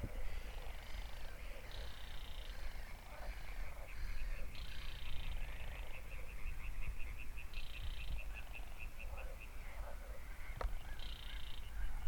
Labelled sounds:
Baillon's Crake (Zapornia pusilla)
- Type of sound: song